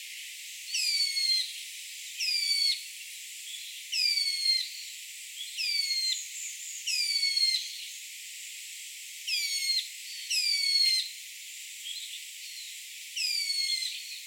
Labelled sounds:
Malagasy Bulbul (Hypsipetes madagascariensis)
- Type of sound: call
- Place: Belon'i Tsiribihina, Toliara, Madagascar
- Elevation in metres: 30
- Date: 2015-11-15 17:00